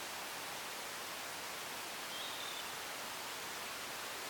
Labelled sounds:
Water Rail (Rallus aquaticus)
- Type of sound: nocturnal flight call
- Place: Great Britain (near Wallington), Greater London, England, United Kingdom
- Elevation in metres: 80
- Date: 2020-05-16 00:01
- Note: Recorded using Tascam DR-05x recorder and Depusheng shotgun mic. From south London, suburban garden. Closest breeding birds are 3km, most likely migrating